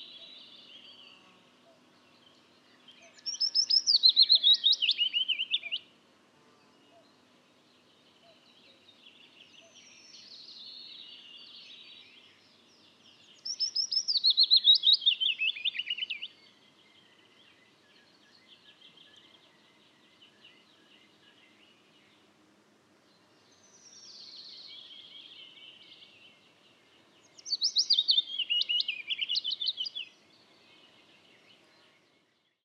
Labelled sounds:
Willow Warbler (Phylloscopus trochilus)
- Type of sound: song